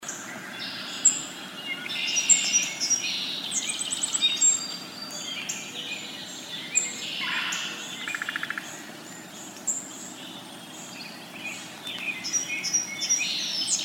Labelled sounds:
Song Sparrow (Melospiza melodia)
- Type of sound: song
- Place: Dryden (near Ithaca), Tompkins County, New York, United States
- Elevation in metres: 420
- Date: 2018-06-24 06:30